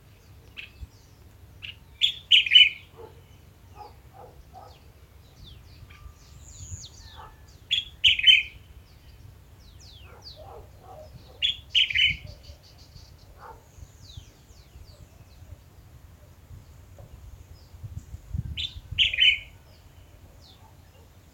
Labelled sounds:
Common Bulbul (Pycnonotus barbatus)
- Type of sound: call
- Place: Campo de Gibraltar (near Tarifa), Cádiz, Andalucía, Spain
- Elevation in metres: 40
- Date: 2020-10-11 09:00